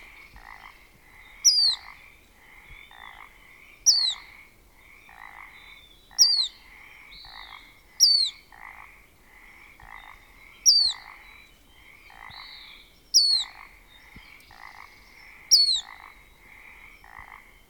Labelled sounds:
Black Phoebe (Sayornis nigricans)
- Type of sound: call